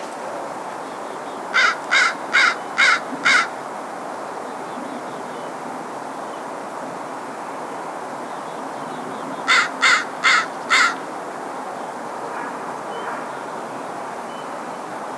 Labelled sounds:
American Crow (Corvus brachyrhynchos)
- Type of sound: call
- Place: Marymoor Park, King County, Washington, United States
- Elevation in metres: 10
- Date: 2015-02-13 11:30
- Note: Calling on edge of grassy field in the park. High Pass filter ran and amplified